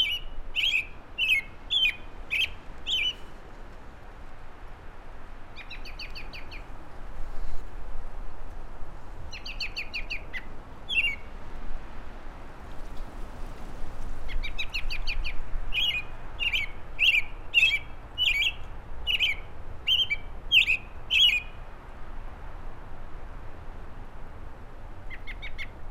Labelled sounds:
American Robin (Turdus migratorius)